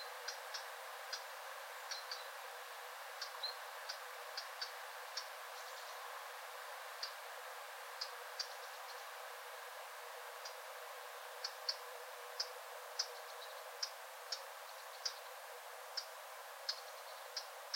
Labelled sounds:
Eurasian Blackcap (Sylvia atricapilla)
- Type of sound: alarm call